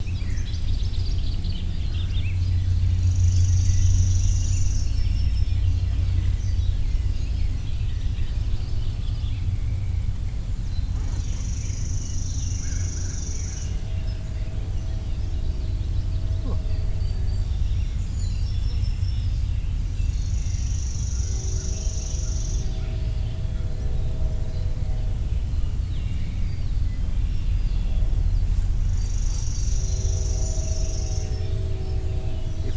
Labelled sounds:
Chipping Sparrow (Spizella passerina)
- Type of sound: song
- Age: adult
- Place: Milldale, Warren County, Virginia, United States
- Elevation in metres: 180
- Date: 2023-05-11 11:14